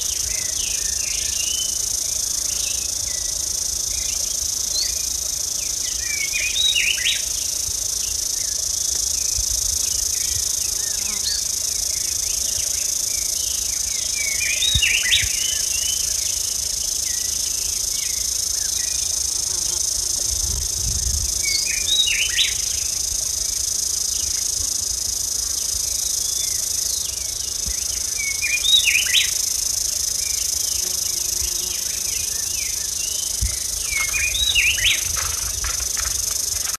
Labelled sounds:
Speckle-breasted Wren (Pheugopedius sclateri)
- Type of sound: song